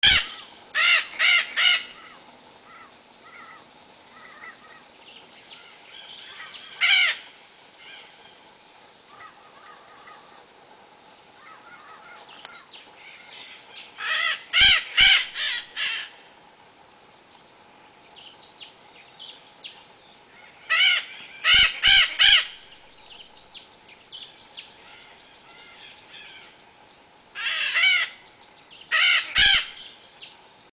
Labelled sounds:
Red-shouldered Macaw (Diopsittaca nobilis)
- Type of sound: call
- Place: Itiquira, Mato Grosso, Brazil
- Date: 2010-08-29